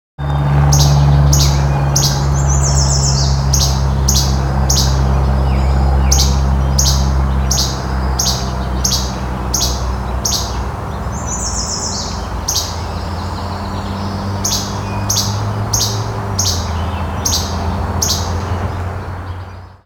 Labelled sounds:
Least Flycatcher (Empidonax minimus)
- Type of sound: song
- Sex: male
- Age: adult
- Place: Snohomish, Snohomish County, Washington, United States
- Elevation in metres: 0
- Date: 2023-05-21 07:20
- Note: What a delight to find this fellow coming through on migration. The bird was singing about 30 feet up in the trees lining a two-lane road that follows the Snohomish River, just outside of town. Recorded with Voice Record Pro on iPhoneSE and normalized to -3dB. Beginning and end trimmed to remove noises by the recordist and faded in/out but otherwise no modifications